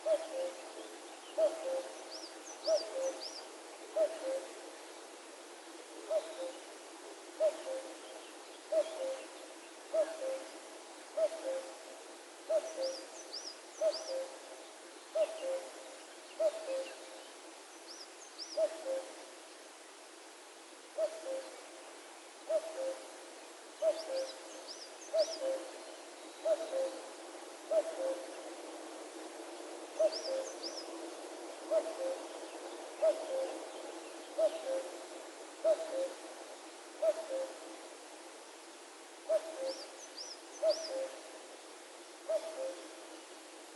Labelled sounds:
Common Cuckoo (Cuculus canorus)
- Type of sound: song